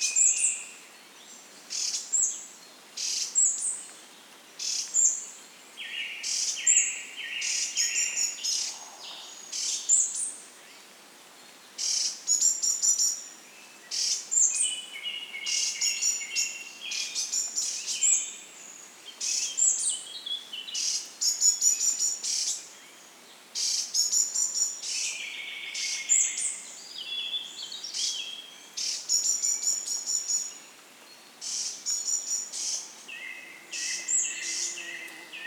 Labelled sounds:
Coal Tit (Periparus ater)
- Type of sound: call